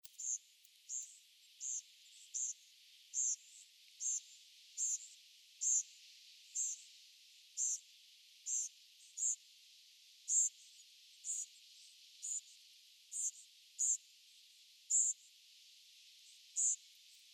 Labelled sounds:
Savannah Sparrow (Passerculus sandwichensis)
- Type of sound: call
- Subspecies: sanctorum
- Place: Isla San Benito Oeste, Baja California, Mexico
- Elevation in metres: 10
- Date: 2019-02-09 12:43
- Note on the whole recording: mostly buzzy notes, possibly alarm, plus a few ticks; different from any recorded before